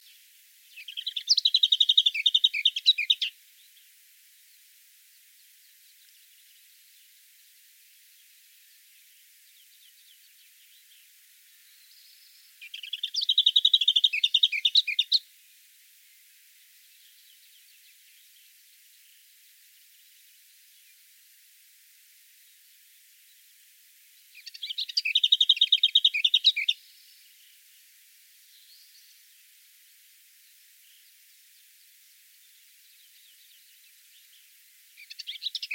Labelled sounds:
Lesser Whitethroat (Curruca curruca)
- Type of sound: song
- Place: Habkern, Interlaken District, Canton of Bern, Switzerland
- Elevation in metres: 1800
- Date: 2015-05-06 08:30